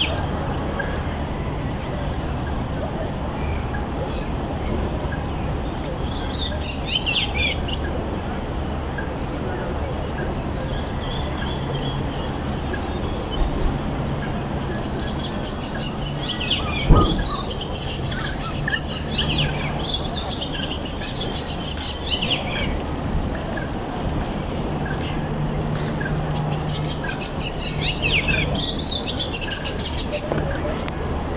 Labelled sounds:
Western Olivaceous Warbler (Iduna opaca)